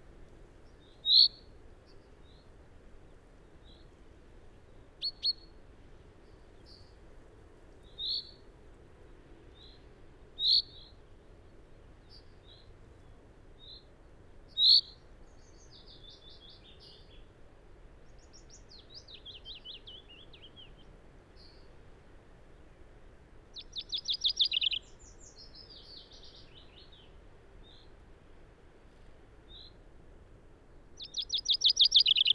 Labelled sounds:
Common Chaffinch (Fringilla coelebs)